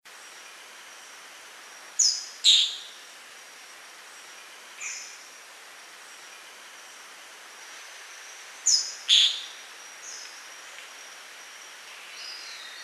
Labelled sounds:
Red-headed Manakin (Ceratopipra rubrocapilla)
- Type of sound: call, song
- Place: Estação Ecológica de Murici, Murici, Alagoas, Brazil
- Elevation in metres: 540
- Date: 2007-12-09 7:06
- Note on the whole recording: DCB 598-14a, song in display at lek with at least three males